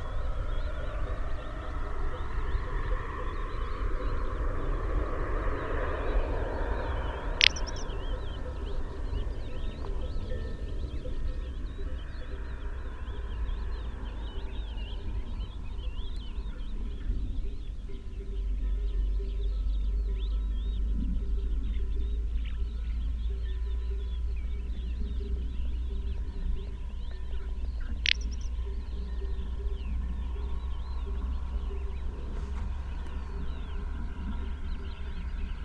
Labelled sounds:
Little Bustard (Tetrax tetrax)
- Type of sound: song